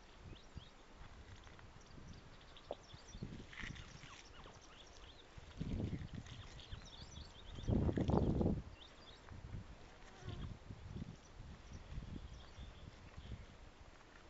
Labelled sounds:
White Wagtail (Motacilla alba)
- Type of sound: song